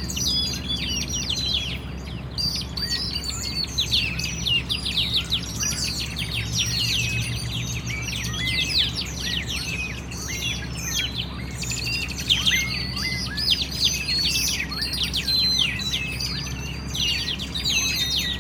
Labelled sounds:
Scrub Blackbird (Dives warczewiczi)